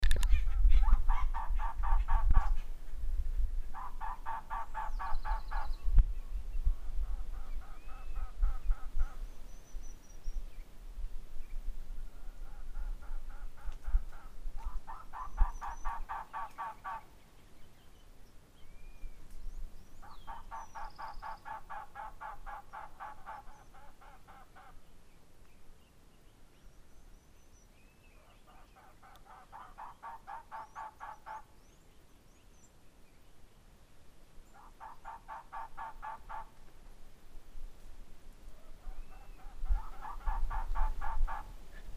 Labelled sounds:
Elegant Trogon (Trogon elegans)
- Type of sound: call
- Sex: female, male
- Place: Huachuca Canyon, Cochise County, Arizona, United States
- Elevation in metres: 1800
- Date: 2017-04-10 10:30
- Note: A male and female calling naturally near their nest cavity; no playback was used